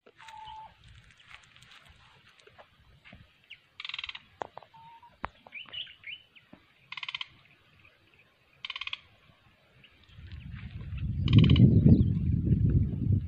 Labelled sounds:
Grey-headed Bushshrike (Malaconotus blanchoti)
- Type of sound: call
- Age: adult
- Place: Mandegee farm, oloitoktok, Kenya
- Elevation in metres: 1500
- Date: 2021-10-02 10:25
- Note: performing head bowing display